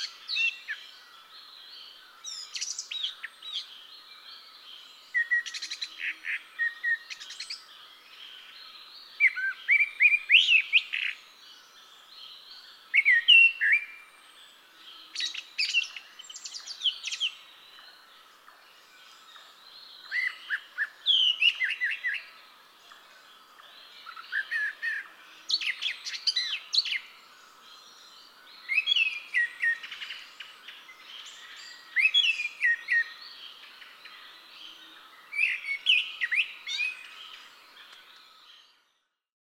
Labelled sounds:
Grey-winged Blackbird (Turdus boulboul)
- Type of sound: song